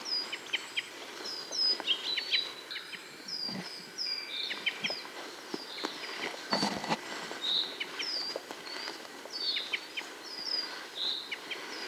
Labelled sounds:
Red Crossbill (Loxia curvirostra)
- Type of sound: call